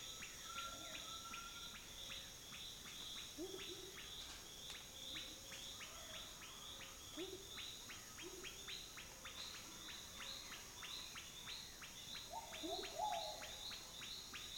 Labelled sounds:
Black Curassow (Crax alector)
- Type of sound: call